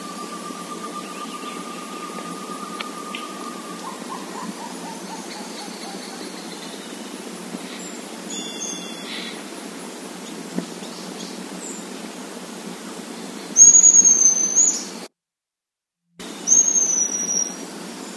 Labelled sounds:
Hazel-fronted Pygmy Tyrant (Pseudotriccus simplex)
- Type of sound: call